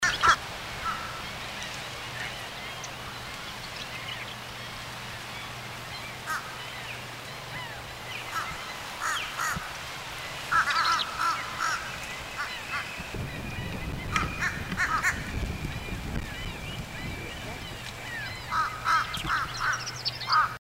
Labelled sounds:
Fish Crow (Corvus ossifragus)
- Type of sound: call
- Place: Honeymoon Island State Park, Dunedin, Pinellas, Florida, United States
- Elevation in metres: 0
- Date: 2013-04-02 08:00